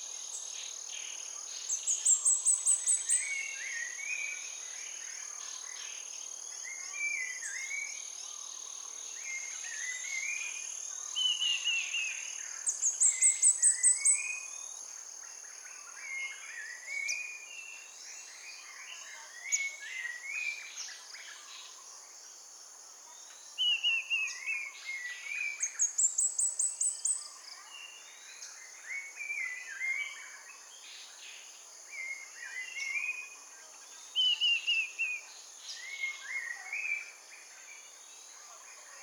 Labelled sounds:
Little Bronze Cuckoo (Chrysococcyx minutillus)
- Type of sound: song